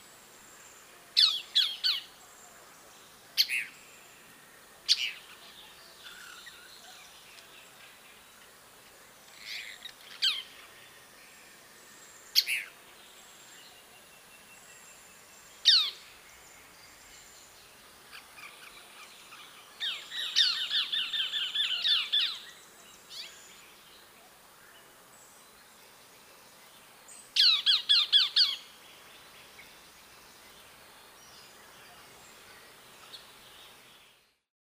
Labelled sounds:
Cassin's Kingbird (Tyrannus vociferans)
- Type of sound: call